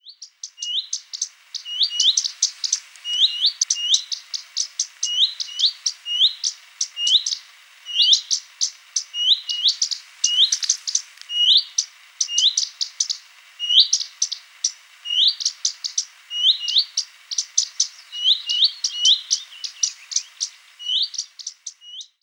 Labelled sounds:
Common Redstart (Phoenicurus phoenicurus)
- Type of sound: alarm call
- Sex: male
- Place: Sør-Fron, Oppland, Norway
- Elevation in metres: 800
- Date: 2012-06-27 18:00
- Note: adult male close to nest